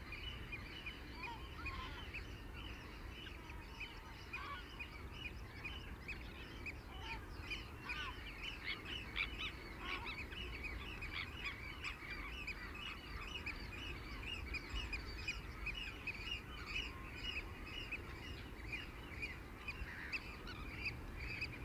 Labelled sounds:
Eurasian Oystercatcher (Haematopus ostralegus)
- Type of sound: call